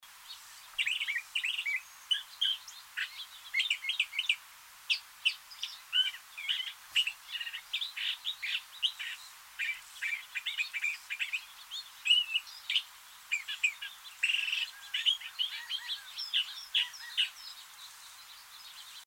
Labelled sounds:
Curve-billed Thrasher (Toxostoma curvirostre)
- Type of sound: song
- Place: Bob Rodrigues, San Simon, Cochise County, Arizona, United States
- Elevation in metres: 1400
- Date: 2016-08-17 10:00